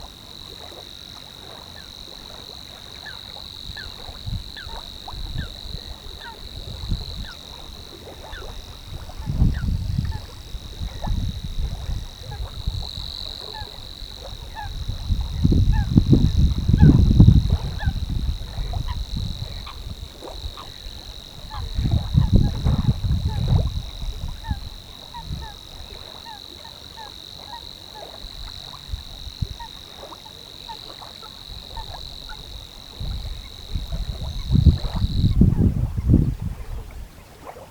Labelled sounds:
Savi's Warbler (Locustella luscinioides)
- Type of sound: song